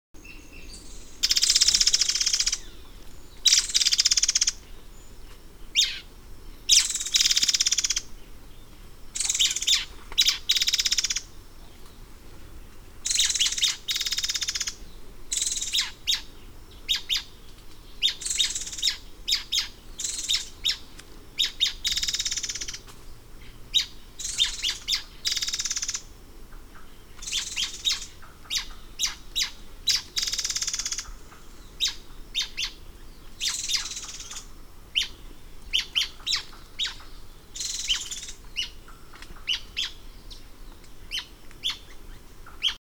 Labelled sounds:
Ferruginous Antbird (Drymophila ferruginea)
- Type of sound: call
- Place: Ubatuba, SP. Folha Seca, Brazil
- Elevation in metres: 10
- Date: 2002-06-11 09:41
- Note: lowland humid forest - same birds as in XC329653